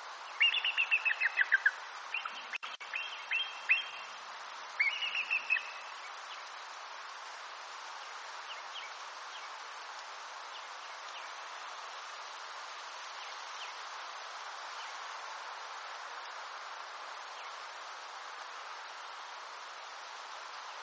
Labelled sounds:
Bald Eagle (Haliaeetus leucocephalus)
- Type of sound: call